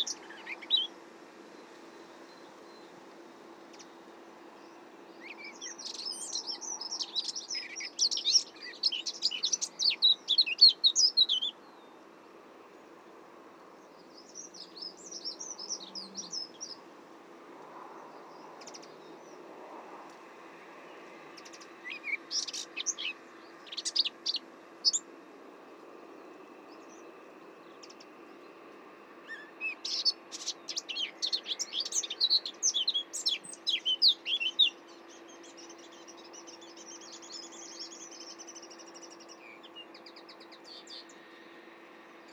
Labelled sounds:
Eurasian Blackcap (Sylvia atricapilla)
- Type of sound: song